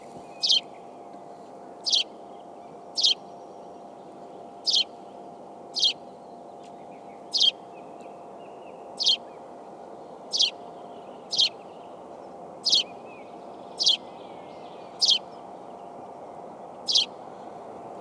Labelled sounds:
Eurasian Tree Sparrow (Passer montanus)
- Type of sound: call
- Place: Yttertavle, Umeå, Västerbottens län, Sweden
- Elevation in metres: 10
- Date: 2017-05-04 07:00